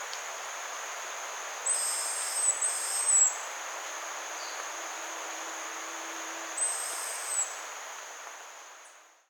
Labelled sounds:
Masked Tanager (Stilpnia nigrocincta)
- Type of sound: song
- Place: Reserva Natural La Isla Escondida, Orito, Putumayo, Colombia
- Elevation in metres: 850
- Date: 2020-12-21 16:30